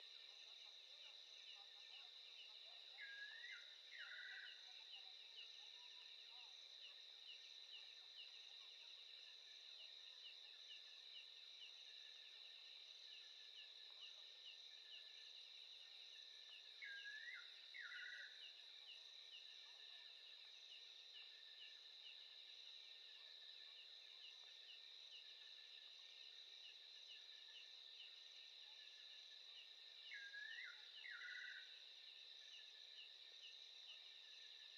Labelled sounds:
Black-shouldered Nightjar (Caprimulgus nigriscapularis)
- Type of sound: song
- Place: Mainaro, Kibale National Park, Kamwenge, Western Region, Uganda
- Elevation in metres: 1200
- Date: 2013-03-20 22:30